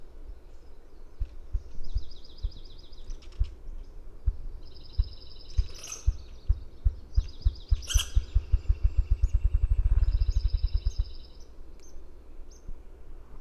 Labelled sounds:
Ruffed Grouse (Bonasa umbellus)
- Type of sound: drumming
- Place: John Prince Research Forest, Canada
- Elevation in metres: 750
- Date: 2022-05-18 06:30